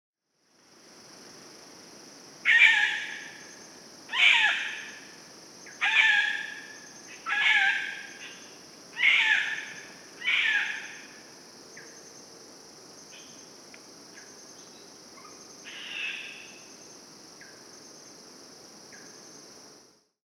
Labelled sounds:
Sulphur-crested Cockatoo (Cacatua galerita)
- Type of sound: call
- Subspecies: triton
- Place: Kota Waisai, Kabupaten Raja Ampat, Papua Barat, Indonesia
- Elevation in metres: 30
- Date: 2019-08-27 07:00